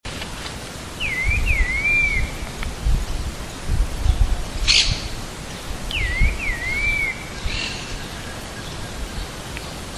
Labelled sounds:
Rufous-browed Peppershrike (Cyclarhis gujanensis)
- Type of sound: song
- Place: Banhado do Maçarico region, Rio Grande, Rio Grande do Sul, Brazil
- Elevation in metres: 9
- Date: 2011-07-08 9:00
- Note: In eucalyptus grove